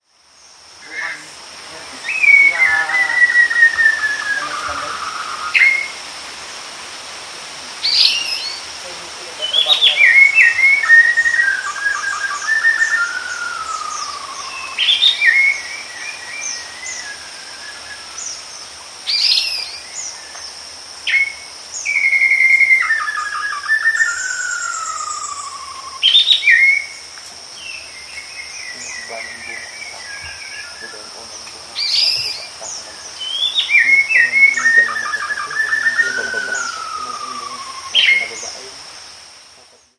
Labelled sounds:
White-browed Shama (Copsychus luzoniensis)
- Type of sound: song
- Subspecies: luzoniensis
- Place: Luzon (near Santa Maria), Laguna, Calabarzon, Philippines
- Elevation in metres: 650
- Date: 2019-06-16 09:30